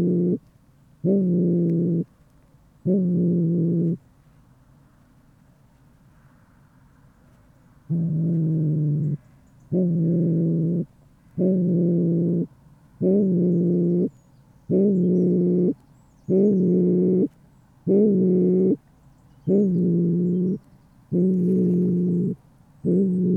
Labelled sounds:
Stock Dove (Columba oenas)
- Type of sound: call